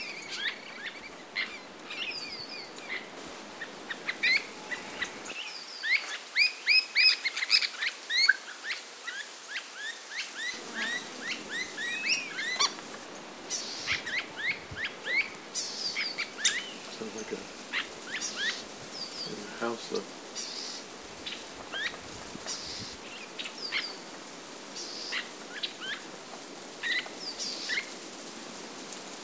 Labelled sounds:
Nutting's Flycatcher (Myiarchus nuttingi)
- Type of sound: call
- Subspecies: inquietus
- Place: Cañón Cieneguilla, Alamos, Sonora, Mexico
- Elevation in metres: 550
- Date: 2013-12-13 08:30
- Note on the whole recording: A variety of calls from several birds within a large mixed flock, responding to a whistled imitation of Ferruginous Pygmy-Owl. Intervals are shortened throughout to cut out periods without the subject bird or with other distracting sounds